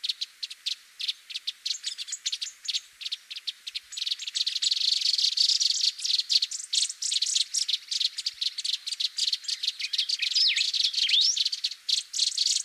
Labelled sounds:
Pale-legged Warbler (Myiothlypis signata)
- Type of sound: call